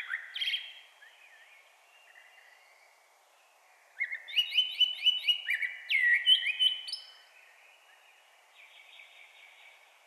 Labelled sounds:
Chinese Blackbird (Turdus mandarinus)